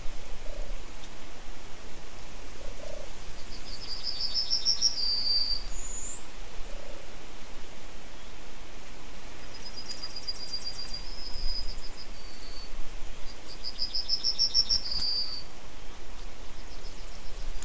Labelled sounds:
Yellowhammer (Emberiza citrinella)
- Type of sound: song